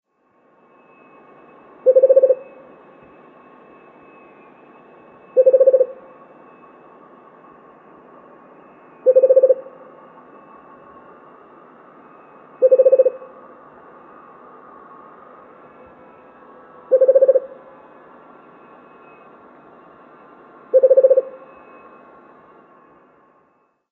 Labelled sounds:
Rufous-capped Motmot (Baryphthengus ruficapillus)
- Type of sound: song
- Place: PN Iguazu-Yacaratia, Misiones, Argentina
- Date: 1989-11-08